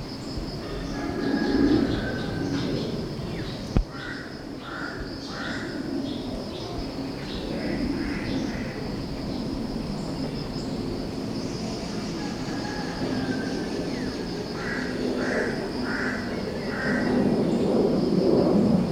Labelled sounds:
Large-billed Crow (Corvus macrorhynchos)
- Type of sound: call